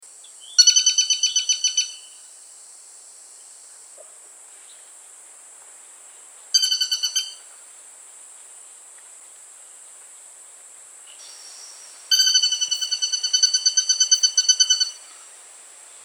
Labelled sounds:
Greater Flameback (Chrysocolaptes guttacristatus)
- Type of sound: call
- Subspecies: guttacristatus
- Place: Kaeng Krachan National Park, Thailand
- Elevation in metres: 360
- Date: 2012-03-11